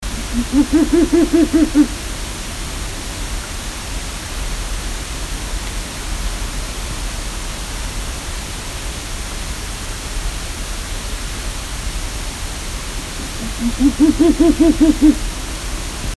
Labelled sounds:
Ural Owl (Strix uralensis)
- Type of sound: call, song, defensive call/alt song
- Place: Hållen, Tierp Municipality, Uppsala län, Sweden
- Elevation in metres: 10
- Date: 2018-04-14 21:26